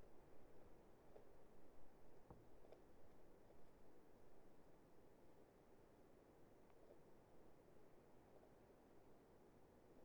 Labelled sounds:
Eurasian Three-toed Woodpecker (Picoides tridactylus)
- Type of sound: drumming